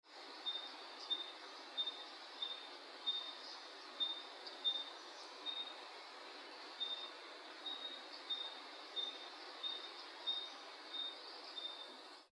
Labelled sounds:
Sharpe's Akalat (Sheppardia sharpei)
- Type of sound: call
- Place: Mazumbai Forest Reserve, Tanga, Tanzania
- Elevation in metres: 1600
- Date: 2011-11-08 08:23
- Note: Habitat: evergreen higland forest